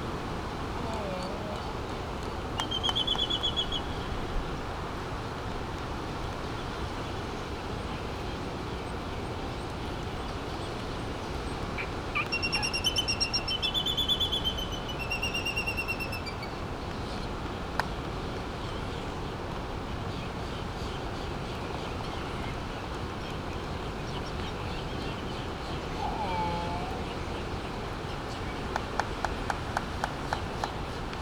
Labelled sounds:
Laysan Albatross (Phoebastria immutabilis)
- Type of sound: display